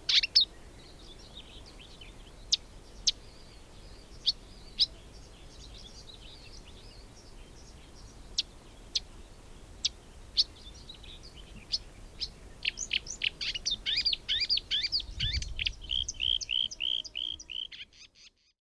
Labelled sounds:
Marsh Warbler (Acrocephalus palustris)
- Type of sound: song